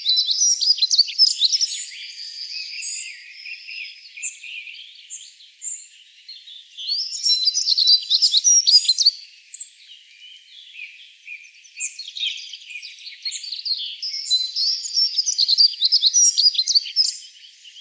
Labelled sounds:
Dunnock (Prunella modularis)
- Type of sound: song